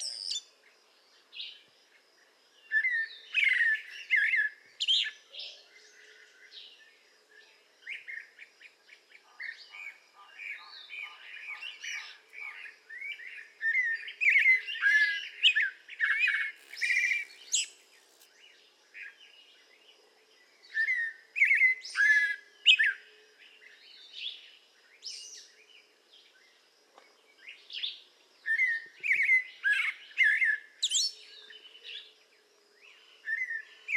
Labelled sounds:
Rufous-backed Thrush (Turdus rufopalliatus)
- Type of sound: song